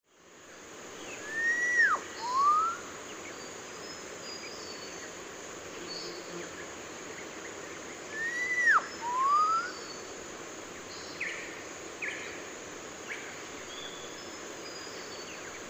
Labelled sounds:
Mao (Gymnomyza samoensis)
- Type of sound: song
- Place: Upolu, Vaisigano Valley, Afiamalu area, Western Samoa
- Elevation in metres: 700
- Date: 2012-07-18 08:24
- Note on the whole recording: Same individual as XC 110558. Equipment used: Telinga pro7 Stereo Dat Mic, Sound Devices 702